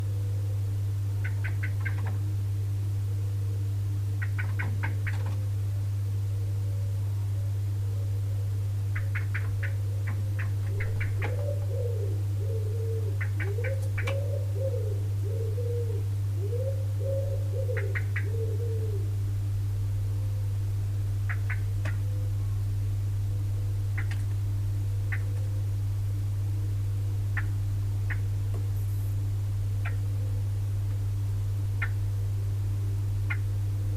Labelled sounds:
Common Blackbird (Turdus merula)
- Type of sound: alarm call
- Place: Roosendaal, Roosendaal, Noord-Brabant, Netherlands
- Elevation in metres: 10
- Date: 2020-08-16 06:38